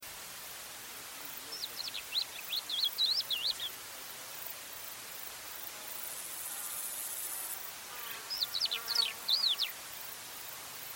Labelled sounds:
Thekla's Lark (Galerida theklae)
- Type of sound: song
- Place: Peredo da Bemposta (near Bemposta), Mogadouro, Bragança District, Portugal
- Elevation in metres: 700
- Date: 2018-10-06 10:22